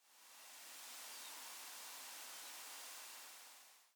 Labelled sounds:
Ortolan Bunting (Emberiza hortulana)
- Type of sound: flight call
- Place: Cordes-sur-Ciel, Tarn, Occitanie, France
- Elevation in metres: 280
- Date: 2019-08-30 05:55